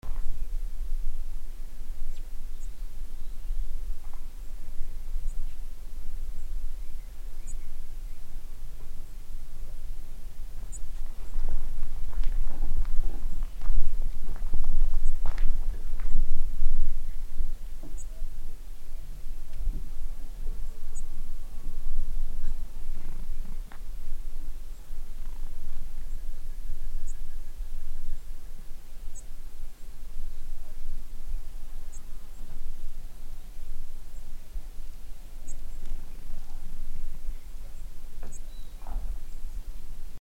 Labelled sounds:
Buff-bridled Inca Finch (Incaspiza laeta)
- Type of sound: song
- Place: Balsas, Amazonas, Peru
- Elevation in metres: 900
- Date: 2008-10-28 07:30
- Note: high-pitched tsee and wingbeats